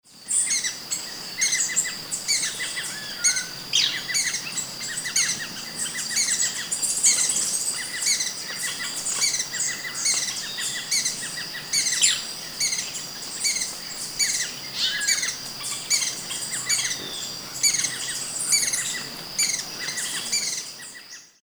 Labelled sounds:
Brazilian Ruby (Clytolaema rubricauda)
- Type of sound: canto
- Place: RPPN Serra Bonita, Camacan-BA, Bahia, Brazil
- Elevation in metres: 900
- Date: 2017-06-25 11:10